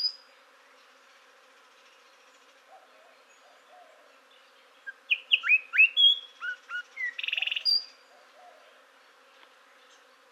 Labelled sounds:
Sinaloa Wren (Thryophilus sinaloa)
- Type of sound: song